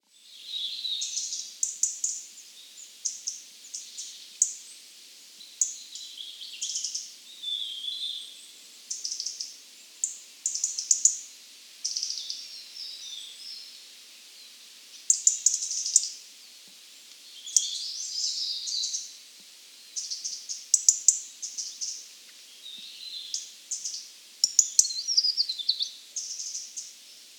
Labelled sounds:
European Robin (Erithacus rubecula)
- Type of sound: alarm call, subsong
- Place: Hevoshaan Arboretum, Sippola, Kouvola, Kymenlaakso, Finland
- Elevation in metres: 50
- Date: 2020-09-01 08:15